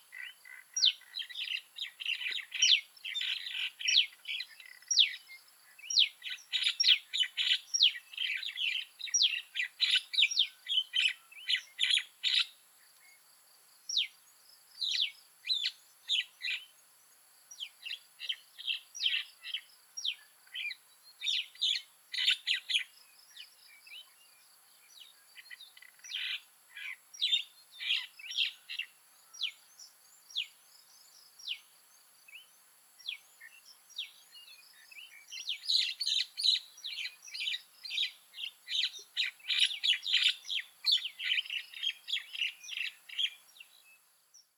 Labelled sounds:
Great Myna (Acridotheres grandis)
- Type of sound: song